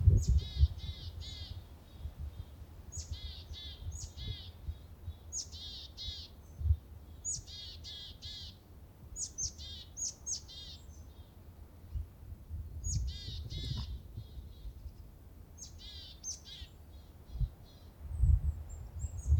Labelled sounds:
Willow Tit (Poecile montanus)
- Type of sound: call
- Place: Milde, Bergen, Vestland, Norway
- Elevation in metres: 20
- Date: 2021-08-31 11:00